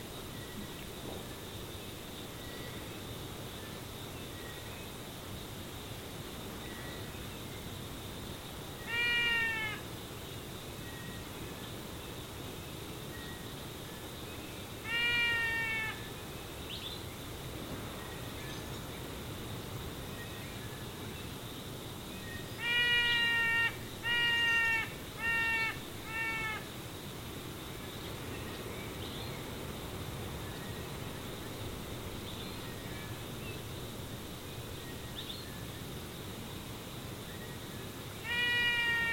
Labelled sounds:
Trumpeter Hornbill (Bycanistes bucinator)
- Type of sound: call